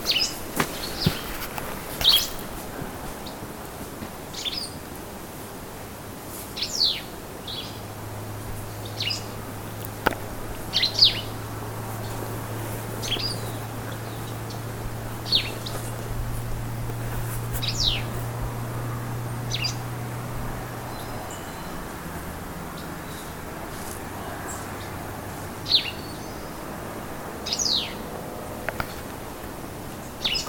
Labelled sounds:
Blue-headed Vireo (Vireo solitarius)
- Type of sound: call
- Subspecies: unknown
- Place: Villa Mills ( Nearby ), Costa Rica
- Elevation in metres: 2200
- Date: 2020-03-09 11:00